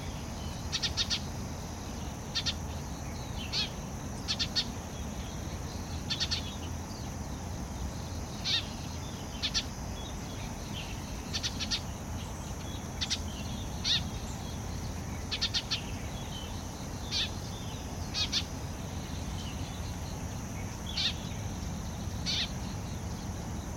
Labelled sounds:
Eurasian Tree Sparrow (Passer montanus)
- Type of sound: call